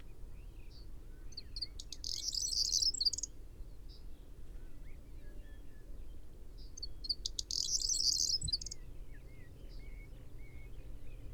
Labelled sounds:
Corn Bunting (Emberiza calandra)
- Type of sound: song